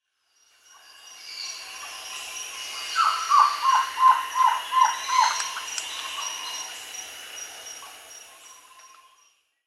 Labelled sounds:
Diard's Trogon (Harpactes diardii)
- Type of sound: song
- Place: Rainforest Discovery Centre, Sandakan, Sabah, Malaysia
- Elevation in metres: 50
- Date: 2015-07-22 08:00